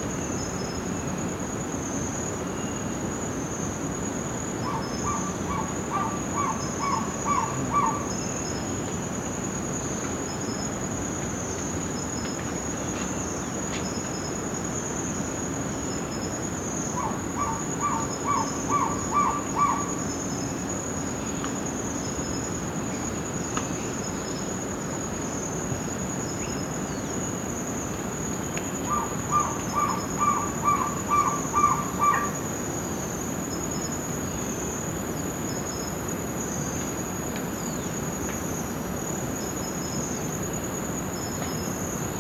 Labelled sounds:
Choco Trogon (Trogon comptus)
- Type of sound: song